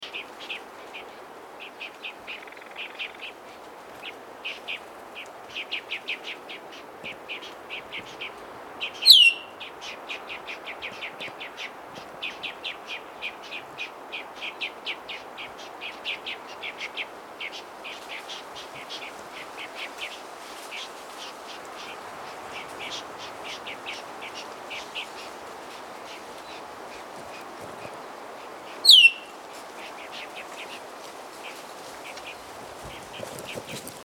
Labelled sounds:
Golden White-eye (Cleptornis marchei)
- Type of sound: call
- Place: Saipan, Northern Mariana Islands, Micronesia